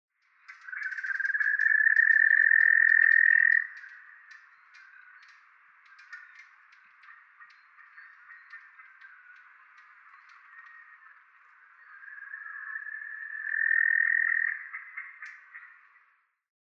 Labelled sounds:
Scaly-throated Honeyguide (Indicator variegatus)
- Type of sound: song
- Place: Bishangari area, Lake Langano, Ethiopia
- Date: 2015-12-08 10:30